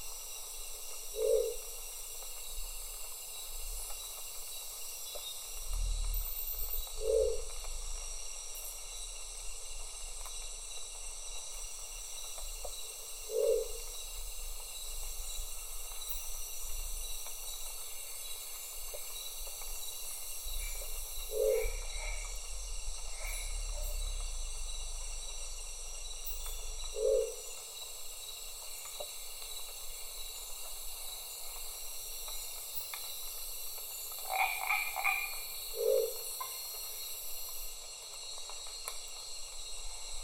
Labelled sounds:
Crested Owl (Lophostrix cristata)
- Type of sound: call